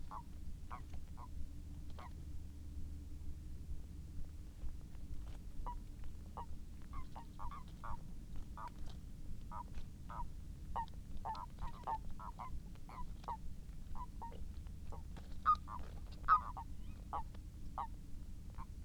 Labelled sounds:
Common Toad (Bufo bufo)
- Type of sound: advertisement call